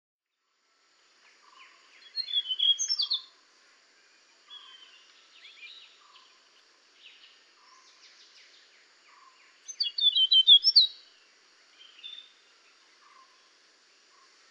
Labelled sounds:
Tickell's Blue Flycatcher (Cyornis tickelliae)
- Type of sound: song
- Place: Mysore-Ooty Rooad, The Nilgiris County, Tamil Nadu, India
- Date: 2017-04-18 16:00